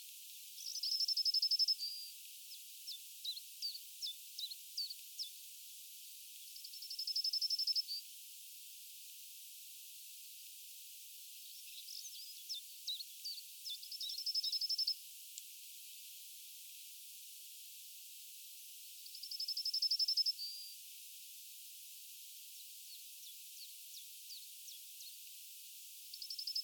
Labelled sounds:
Yellowhammer (Emberiza citrinella)
- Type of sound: song
- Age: adult
- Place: Ger, Pyrénées-Atlantiques, Aquitaine, France
- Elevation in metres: 420
- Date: 2021-03-28 10:00